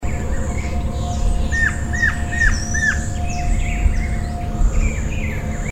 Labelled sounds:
Ochre-lored Flatbill (Tolmomyias flaviventris)
- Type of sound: song
- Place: Parque Nacional Natural Macuira, Colombia
- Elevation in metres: 500
- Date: 2005-07-05 08:00